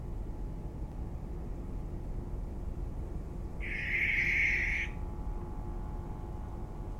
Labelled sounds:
Western Barn Owl (Tyto alba)
- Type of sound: nocturnal flight call
- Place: Jarrow, County Durham, Great Britain, United Kingdom
- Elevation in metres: 30
- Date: 2020-08-31 01:24